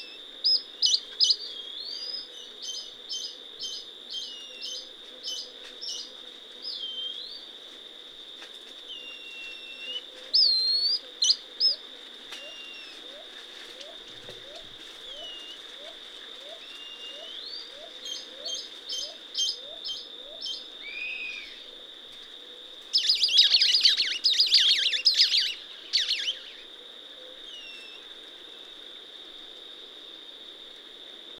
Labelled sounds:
Rusty-margined Flycatcher (Myiozetetes cayanensis)
- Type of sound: song